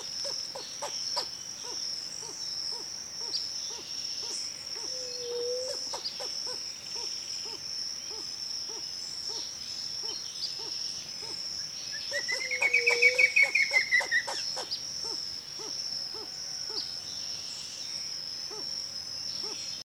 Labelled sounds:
Cocoa Woodcreeper (Xiphorhynchus susurrans)
- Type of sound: song